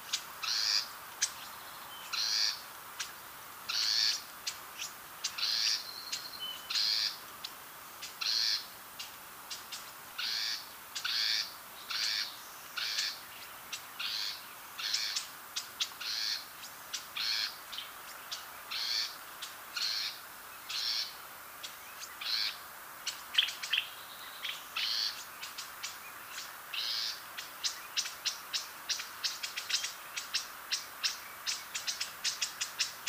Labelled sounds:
Bewick's Wren (Thryomanes bewickii)